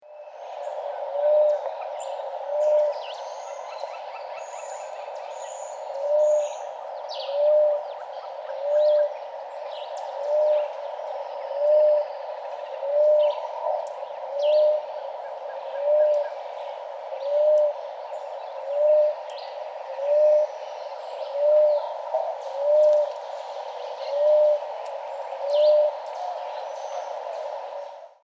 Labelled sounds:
Common Ground Dove (Columbina passerina)
- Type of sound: song
- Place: Guacimo road north of Tarcoles river, Puntarenas, Costa Rica
- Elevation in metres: 10
- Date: 2010-03-24 06:25
- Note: (Background: Lineated Woodpecker, Yellow-green Vireo)